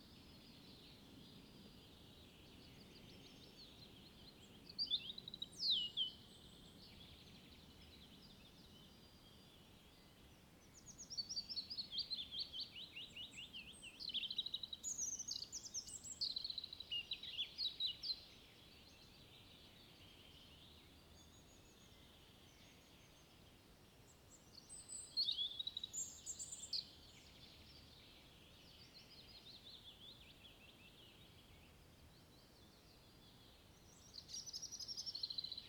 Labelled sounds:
European Robin (Erithacus rubecula)
- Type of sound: song